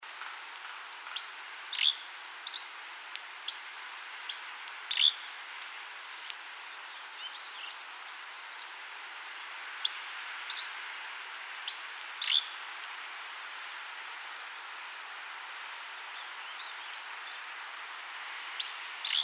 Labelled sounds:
American Dusky Flycatcher (Empidonax oberholseri)
- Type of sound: song
- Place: Tahoe National Forest. Jones Valley, United States
- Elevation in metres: 1900
- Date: 2000-06-16 07:38